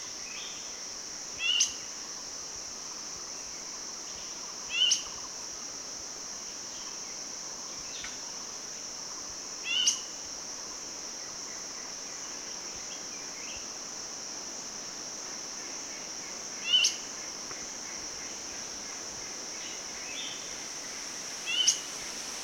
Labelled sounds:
Olive Bulbul (Iole viridescens)
- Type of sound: call
- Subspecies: viridescens
- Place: Tambon Mae Tho, Amphoe Mueang Tak, Chang Wat Tak, Thailand
- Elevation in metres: 950
- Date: 2014-03-08 09:15
- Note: 4-6 birds in tall bamboo along steep trail to Ton Krabak Yai, in tall primary forest